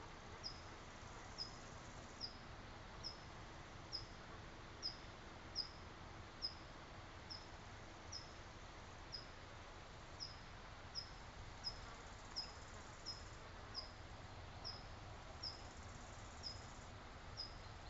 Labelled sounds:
Tree Pipit (Anthus trivialis)
- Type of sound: alarm call